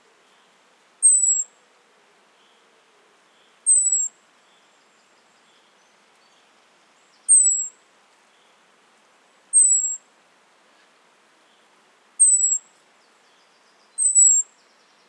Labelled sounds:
European Robin (Erithacus rubecula)
- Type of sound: alarm call